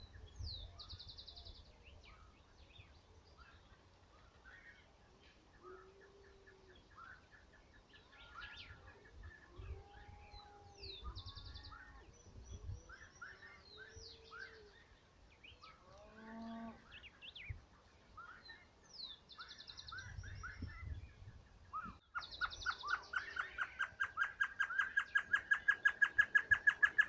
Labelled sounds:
Great Antshrike (Taraba major)
- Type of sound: song